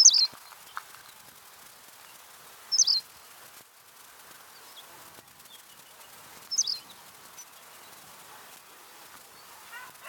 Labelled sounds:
Berthelot's Pipit (Anthus berthelotii)